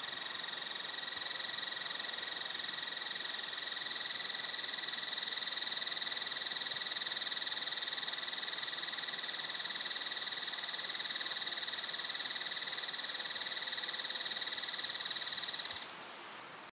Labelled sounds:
Trilling Tapaculo (Scytalopus parvirostris)